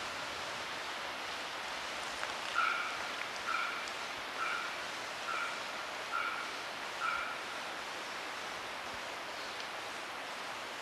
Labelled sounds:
Bearded Bellbird (Procnias averano)